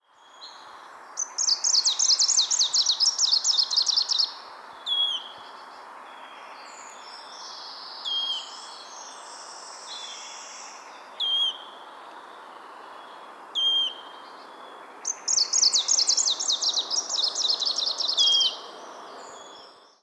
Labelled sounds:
Greenish Warbler (Phylloscopus trochiloides)
- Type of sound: song
- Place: Antskog, Raasepori, Finland
- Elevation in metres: 50
- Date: 2014-06-27 06:40
- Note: Lush valley with the rapid in the bottom, causing some background noise and echo